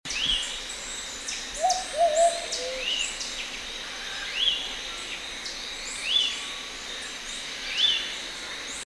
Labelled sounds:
Zimmer's Flatbill (Tolmomyias assimilis)
- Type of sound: song
- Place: Serranía Sadiri, Madidi NP, La Paz, Bolivia
- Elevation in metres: 750
- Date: 2019-10-10 06:18
- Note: Flatbill or Tyrannulet singing in top of high tree